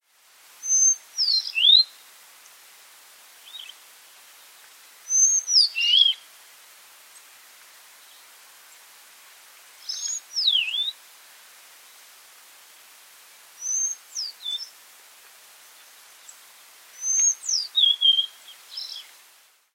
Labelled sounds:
Southern Black Flycatcher (Melaenornis pammelaina)
- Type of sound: song
- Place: Ndlambe Local Municipality (near Port Alfred), Western District, Eastern Cape, South Africa
- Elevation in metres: 140
- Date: 2022-05-28 09:58
- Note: Singing from the top of a tree in a clearing in valley bush